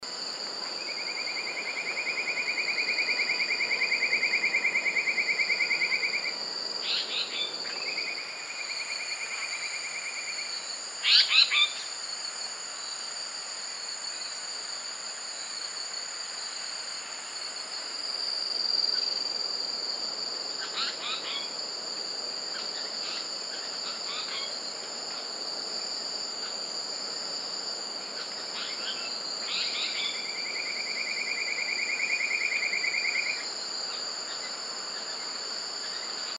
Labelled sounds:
Blyth's Paradise Flycatcher (Terpsiphone affinis)
- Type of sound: song
- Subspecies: procera
- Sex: male
- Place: Simeulue Timur, Kabupaten Simeulue, Aceh, Indonesia
- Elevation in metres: 20
- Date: 2019-09-02 07:28